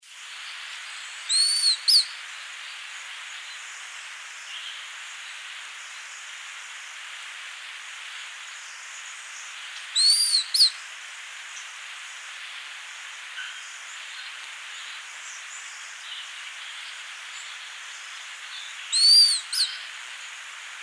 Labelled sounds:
Rufous-thighed Kite (Harpagus diodon)
- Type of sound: song
- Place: Serra do Mar State Park. Santa Virgínia, Brazil
- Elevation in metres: 900
- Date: 1998-01-02
- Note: Rio Ipiranga trail. Montane forest